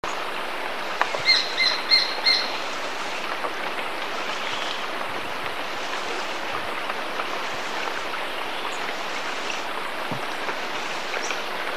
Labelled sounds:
Black-billed Treehunter (Thripadectes melanorhynchus)
- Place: Mocoa-Pasto road, Putumayo, Colombia
- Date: 1997-10-13 00:00
- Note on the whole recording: 1st record for Colombia?